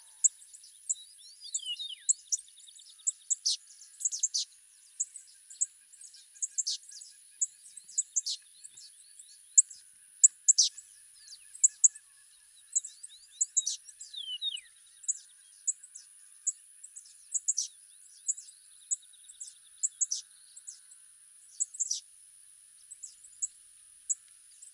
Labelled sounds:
Grassland Yellow Finch (Sicalis luteola)
- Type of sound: begging call
- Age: juvenile
- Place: La Odisea, Carmen, Campeche, Mexico
- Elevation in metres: 10
- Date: 2023-08-20 14:46
- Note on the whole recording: tascam DR05 wldtronics mono amplified